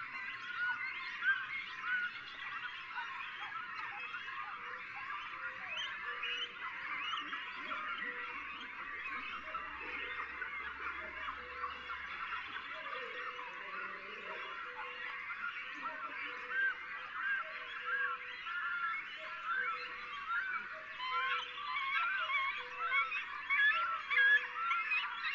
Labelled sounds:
Great Cormorant (Phalacrocorax carbo)